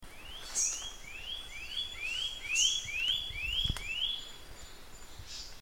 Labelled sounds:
Scrub Greenlet (Hylophilus flavipes)
- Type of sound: song
- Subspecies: xuthus
- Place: Coiba Island, Panama
- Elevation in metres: 20
- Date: 2010-06-19 9:30
- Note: An island endemic subspecies; differently-pitched and more drawn out compared to mainland birds